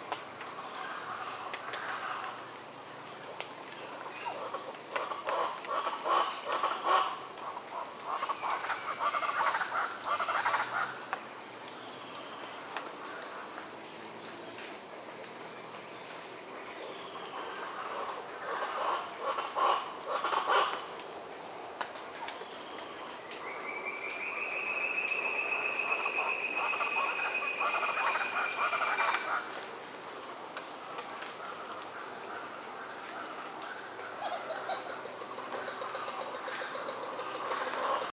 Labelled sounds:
Speckled Chachalaca (Ortalis guttata)